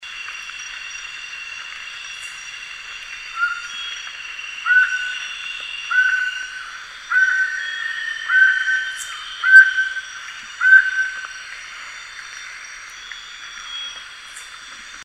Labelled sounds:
Shovel-billed Kookaburra (Clytoceyx rex)
- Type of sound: song
- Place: Ok Ma road, Tabubil, Western Province, Papua New Guinea
- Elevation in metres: 750
- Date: 2007-06-27 06:18
- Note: This bird also fairly well seen